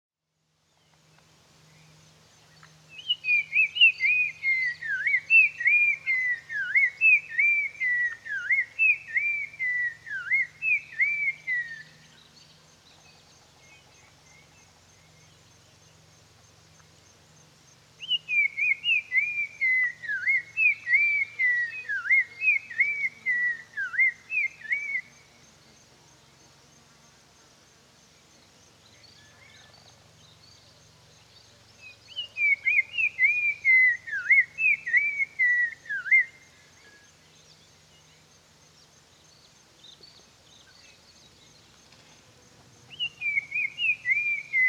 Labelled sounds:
Black-crowned Tchagra (Tchagra senegalus)
- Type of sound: song
- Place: Manyeleti Game Reserve, South Africa
- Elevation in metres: 360
- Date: 2023-08-30 06:30